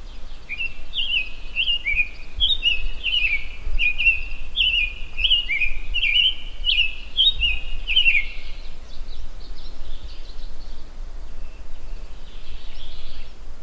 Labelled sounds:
Summer Tanager (Piranga rubra)
- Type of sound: song